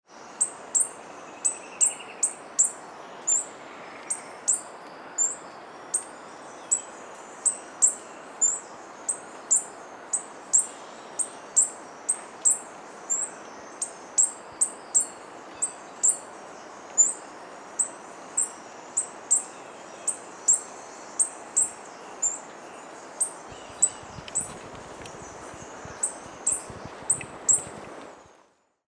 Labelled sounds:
Tawny-bellied Hermit (Phaethornis syrmatophorus)
- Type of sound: song
- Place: Mindo, Pichincha, Ecuador
- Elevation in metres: 1375
- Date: 2008-10-12 07:30